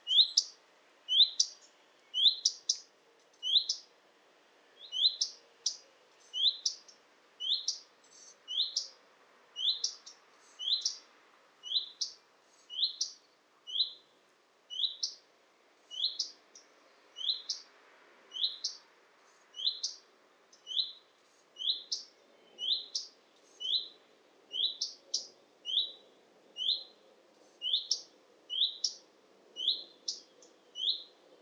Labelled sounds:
Common Redstart (Phoenicurus phoenicurus)
- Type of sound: call, flight call
- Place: Ville-d'Avray, Hauts-de-Seine, Île-de-France, France
- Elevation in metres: 130
- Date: 2020-06-18 12:00